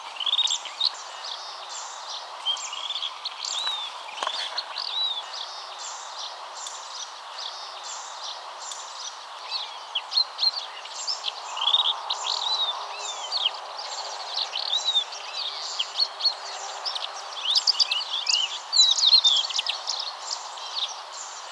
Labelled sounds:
Rufous-tailed Scrub Robin (Cercotrichas galactotes)
- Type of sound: call, song
- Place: charca de diego puertas, los palacios, sevilla, andalucía, Spain
- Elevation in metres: 10
- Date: 2018-02-03 13:00